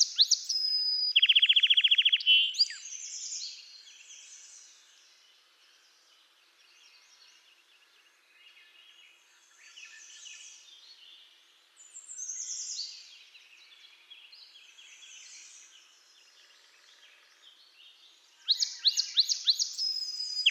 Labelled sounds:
Song Sparrow (Melospiza melodia)
- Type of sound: song